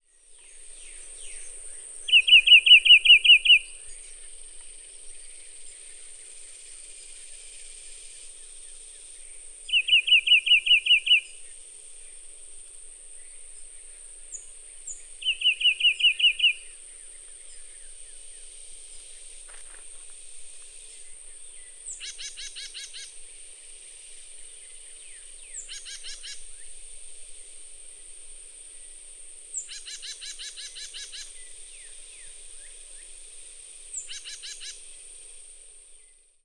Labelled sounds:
Black-crested Titmouse (Baeolophus atricristatus)
- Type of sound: call, song
- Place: United States Welder Wildlife Refuge, San Patricio County, Texas, United States
- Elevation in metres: 12
- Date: 2008-05-31 08:24